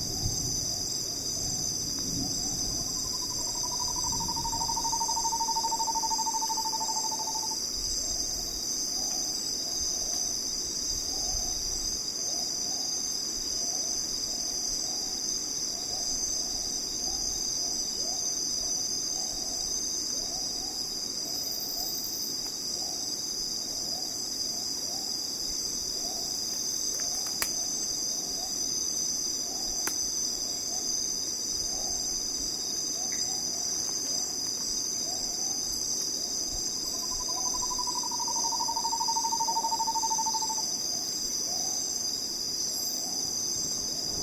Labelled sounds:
Foothill Screech Owl (Megascops roraimae)
- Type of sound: song